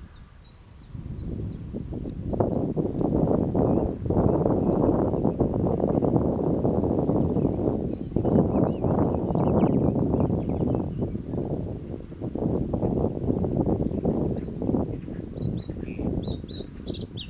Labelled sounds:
Bluethroat (Luscinia svecica)
- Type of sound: song